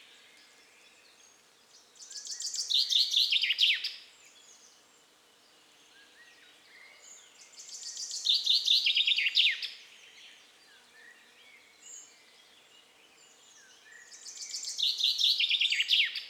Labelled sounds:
Common Chaffinch (Fringilla coelebs)
- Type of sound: song